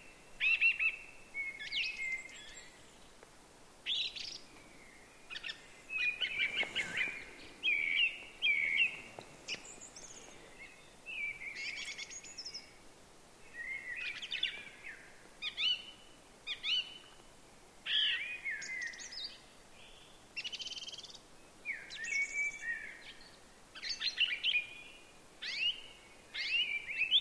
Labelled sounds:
Song Thrush (Turdus philomelos)
- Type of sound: song